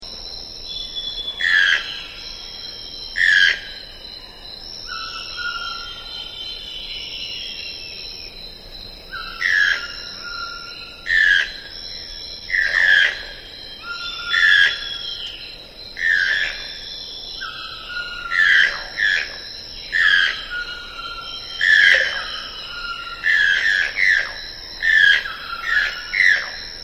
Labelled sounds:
Channel-billed Toucan (Ramphastos vitellinus)
- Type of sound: song
- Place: Serranía Pilón, Pilón Lajas Biosphere Reserve, Beni, Bolivia
- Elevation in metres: 350
- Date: 1997-04-10 8:41
- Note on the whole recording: At least four birds. At 750 m. LNS #88008